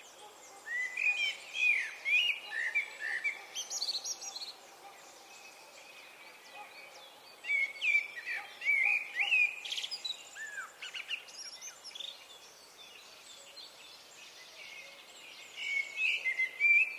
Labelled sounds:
Common Blackbird (Turdus merula)
- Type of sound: song